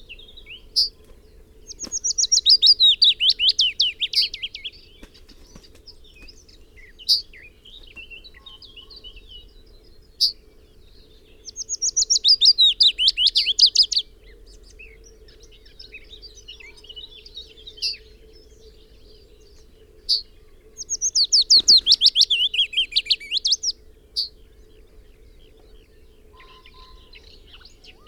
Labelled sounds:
Willow Warbler (Phylloscopus trochilus)
- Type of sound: song